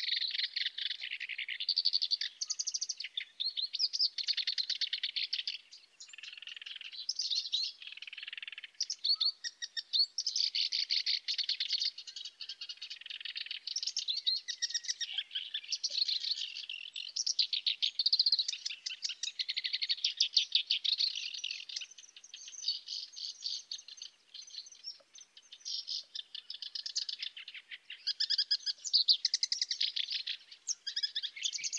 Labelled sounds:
Black-browed Reed Warbler (Acrocephalus bistrigiceps)
- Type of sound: song